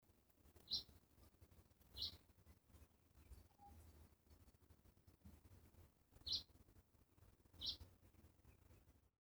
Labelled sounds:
Whistler's Warbler (Phylloscopus whistleri)
- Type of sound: call
- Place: New Delhi, South Delhi, Delhi, India
- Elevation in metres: 240
- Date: 2017-01-24 10:00
- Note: A single bird seen foraging in the undergrowth in Sanjay Van